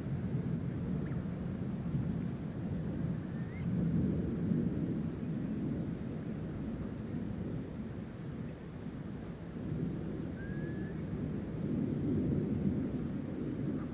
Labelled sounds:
Redwing (Turdus iliacus)
- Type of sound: nocturnal flight call